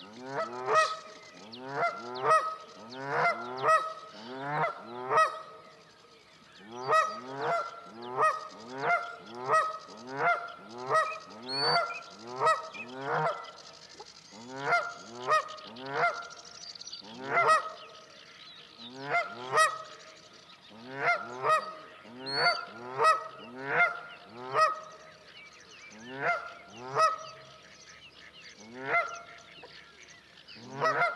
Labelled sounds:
Canada Goose (Branta canadensis)
- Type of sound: call